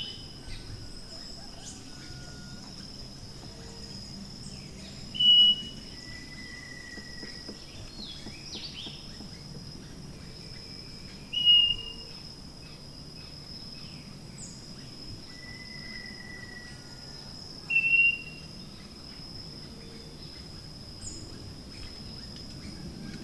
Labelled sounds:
Southern Nightingale-Wren (Microcerculus marginatus)
- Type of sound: song